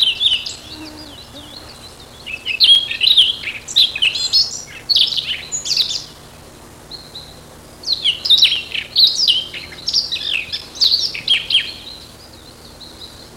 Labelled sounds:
Siberian Rubythroat (Calliope calliope)
- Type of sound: song